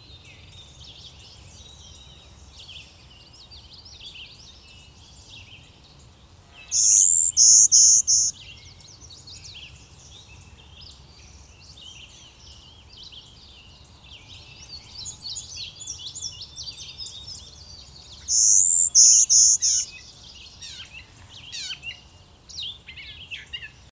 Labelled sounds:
Golden-winged Warbler (Vermivora chrysoptera)
- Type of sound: song